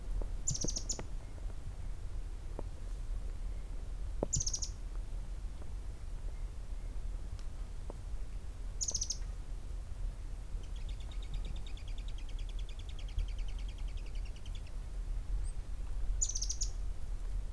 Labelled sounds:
White-crested Tyrannulet (Serpophaga subcristata)
- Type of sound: song
- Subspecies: straminea
- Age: adult
- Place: Rio João Mendes, Niterói, Rio de Janeiro, Brazil
- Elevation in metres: 0
- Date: 2020-06-02 10:30